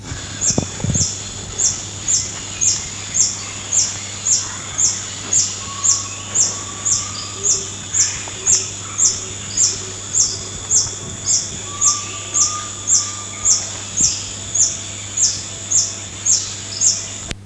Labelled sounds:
White-bearded Hermit (Phaethornis hispidus)
- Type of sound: call
- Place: Cocha Cashu Biological Station, Manu National Park, Peru
- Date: 2001-09-25
- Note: Series of call notes from displaying male. Habitat: Evergreen lowland forest, Flood plain forest. Ref: CC11A705